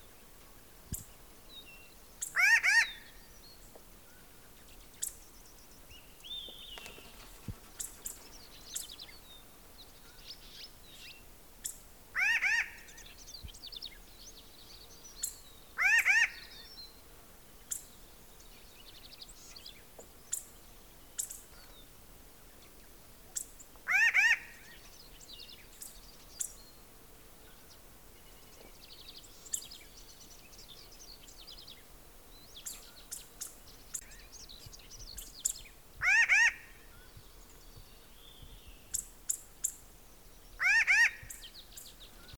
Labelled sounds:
Pinyon Jay (Gymnorhinus cyanocephalus)
- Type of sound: call